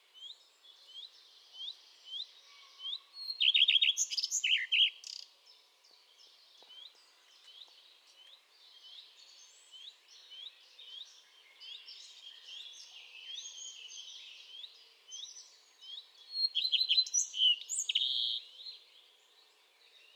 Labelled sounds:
Common Redstart (Phoenicurus phoenicurus)
- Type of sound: song
- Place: Forêt Domaniale des Trois Pignons (near Arbonne-la-Forêt), Seine-et-Marne, Île-de-France, France
- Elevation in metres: 70
- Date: 2019-06-01 06:00